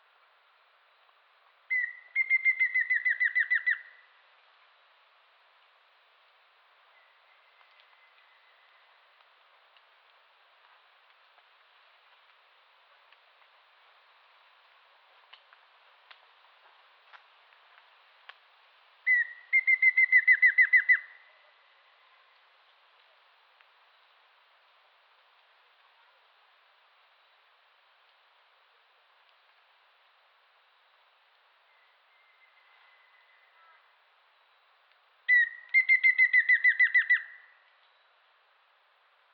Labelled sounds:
Mayan Antthrush (Formicarius moniliger)
- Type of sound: song